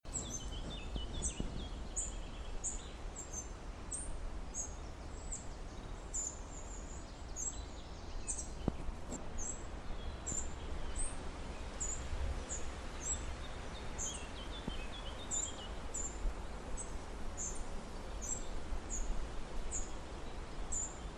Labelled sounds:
Spotted Flycatcher (Muscicapa striata)
- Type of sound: call
- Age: adult
- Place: Pléhédel, Côtes-d'Armor, Bretagne, France
- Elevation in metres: 40
- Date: 2020-05-11 12:00